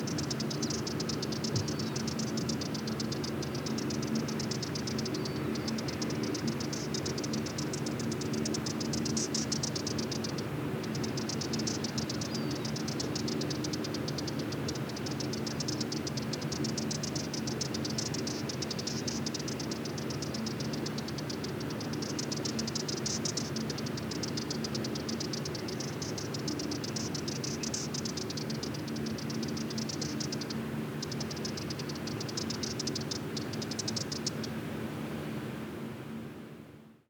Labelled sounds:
Sardinian Warbler (Curruca melanocephala)
- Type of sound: alarm call, call
- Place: Salinas da Ribeira do Almargem, Tavira, Faro, Portugal
- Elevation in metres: 0
- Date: 2021-09-01 09:29